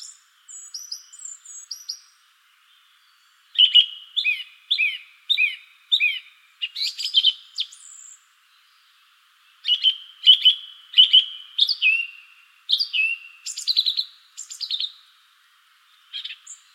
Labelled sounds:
Song Thrush (Turdus philomelos)
- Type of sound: song